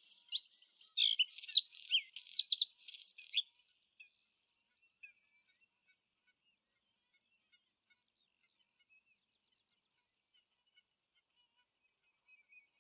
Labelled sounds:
Bluethroat (Luscinia svecica)